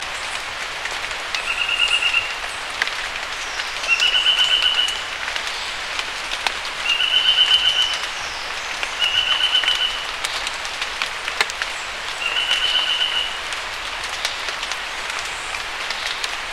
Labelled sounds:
Narino Tapaculo (Scytalopus vicinior)
- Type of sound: call
- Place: Mindo Loma, Pichincha, Ecuador
- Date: 2006-02-26 06:30
- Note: ID certainty 100%. (Archiv. tape 195 side A track 40 seq. A)